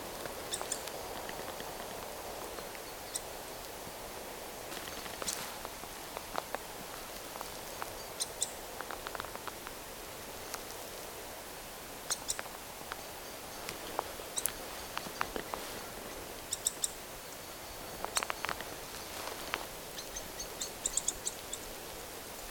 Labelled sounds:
European Robin (Erithacus rubecula)
- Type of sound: aberrant, call
- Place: Glatved Beach, Norddjurs Municipality, Central Denmark Region, Denmark
- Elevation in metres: 0
- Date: 2019-11-03 15:40
- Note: aberrant call